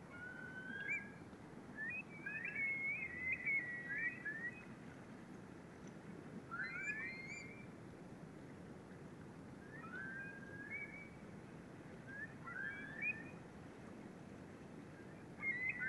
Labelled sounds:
Eurasian Curlew (Numenius arquata)
- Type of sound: nocturnal flight call